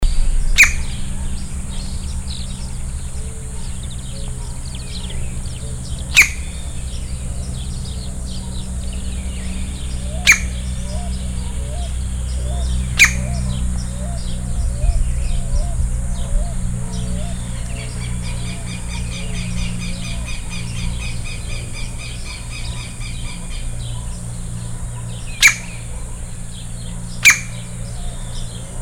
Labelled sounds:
Campo Flicker (Colaptes campestris)
- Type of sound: call
- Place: Miramar, San Justo, Córdoba, Argentina
- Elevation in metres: 70
- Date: 2004-12-18 10:00